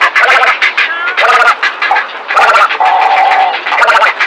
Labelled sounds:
Little Egret (Egretta garzetta)
- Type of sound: alarm call, gurgling
- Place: Saintes-Maries-de-la-Mer, Bouches-du-Rhône, Provence-Alpes-Côte d'Azur, France
- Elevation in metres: 0
- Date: 2017-04-17 14:00